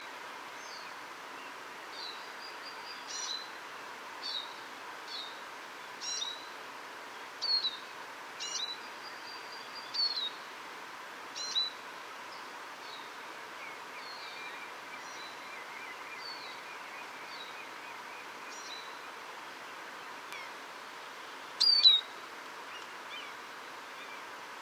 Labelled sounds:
Eurasian Siskin (Spinus spinus)
- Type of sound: call
- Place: Straumsbukta SNI, Norway
- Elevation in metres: 10
- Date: 2018-05-14 20:00